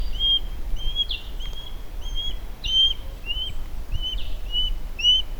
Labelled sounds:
Western Osprey (Pandion haliaetus)
- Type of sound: flight call
- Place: Brandenburg (near Zehdenick), Brandenburg, Germany
- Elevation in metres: 50
- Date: 2017-04-08 15:30
- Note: a pair in the air, one bird calling (the partner of XC363809)